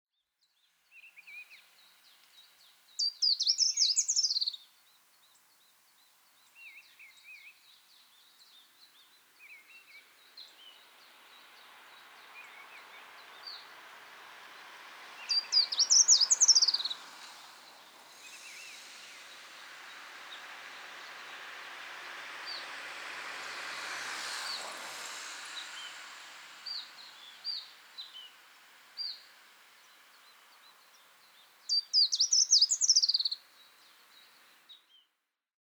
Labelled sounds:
Short-toed Treecreeper (Certhia brachydactyla)
- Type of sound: song
- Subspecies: mauritanica
- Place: Oukaimeden, Morocco
- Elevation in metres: 2375
- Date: 2014-03-14 11:45